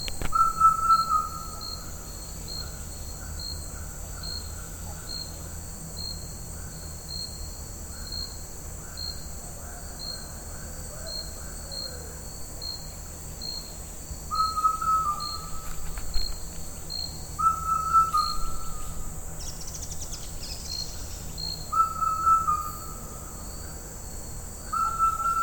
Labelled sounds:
Indian Cuckoo (Cuculus micropterus)
- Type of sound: call
- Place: Temburong Forest, Brunei
- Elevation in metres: 20
- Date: 2019-03-29 17:30